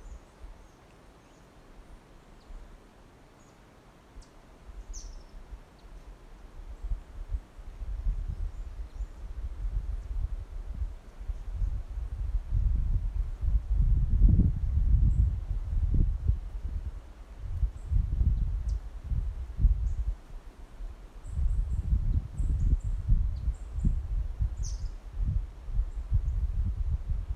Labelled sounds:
Cinnamon Flycatcher (Pyrrhomyias cinnamomeus)